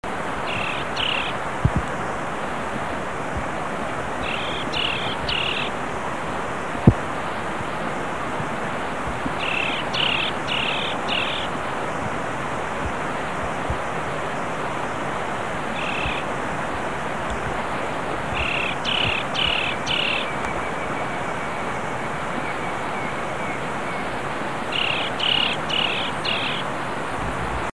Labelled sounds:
Grass Wren (Cistothorus platensis)
- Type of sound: song?
- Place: Lagunas Inahuanga, Rio Chotano drainage, Cajamarca, Peru
- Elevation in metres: 3200
- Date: 2004-08-12
- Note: seris of 4 trills: score for series